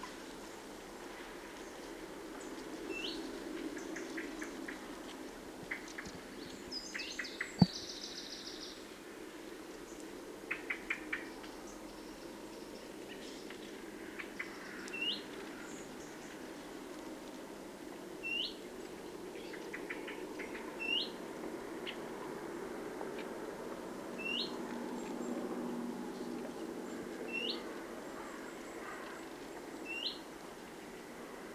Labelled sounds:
Willow Warbler (Phylloscopus trochilus)
- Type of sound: call